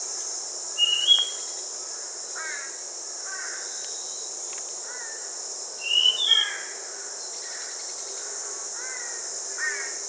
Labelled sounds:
Ryukyu Flycatcher (Ficedula owstoni)
- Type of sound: song